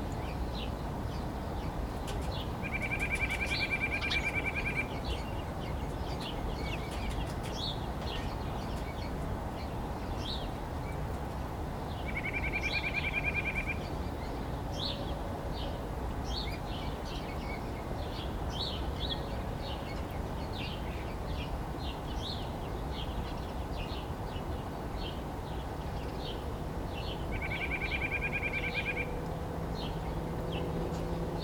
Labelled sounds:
White-breasted Nuthatch (Sitta carolinensis)